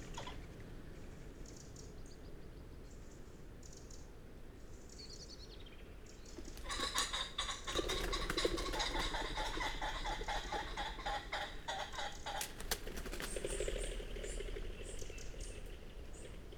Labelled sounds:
Common Pheasant (Phasianus colchicus)
- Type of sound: call